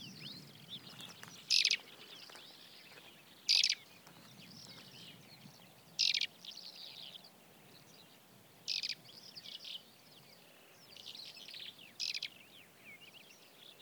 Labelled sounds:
Turkestan Short-toed Lark (Alaudala heinei)
- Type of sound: call
- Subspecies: heinei
- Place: Taukum Desert, Kazakhstan
- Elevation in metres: 400
- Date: 2022-06-16 07:05